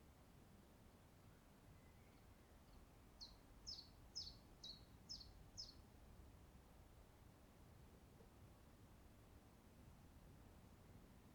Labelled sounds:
Common Chiffchaff (Phylloscopus collybita)